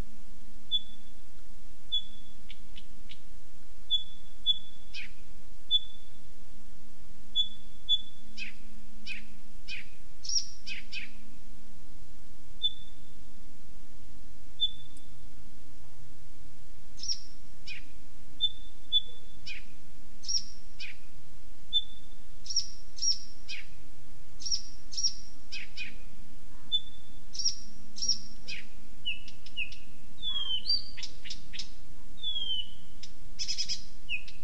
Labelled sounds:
Blyth's Reed Warbler (Acrocephalus dumetorum)
- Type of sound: song